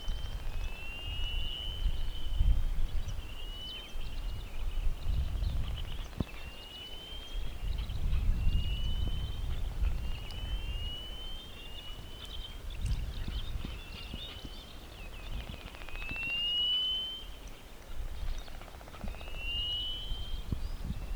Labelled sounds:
Eastern Clapper Lark (Mirafra fasciolata)
- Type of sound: call